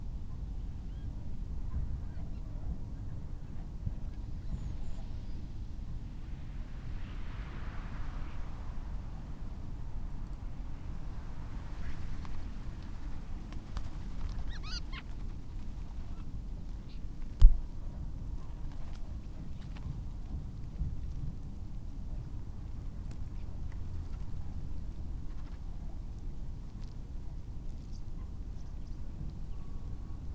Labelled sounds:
Common Starling (Sturnus vulgaris)
- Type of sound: call, flight call, wing beats
- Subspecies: vulgaris
- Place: Ryedale District (near West Lutton), North Yorkshire, England, United Kingdom
- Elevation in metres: 130
- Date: 2023-01-01 10:21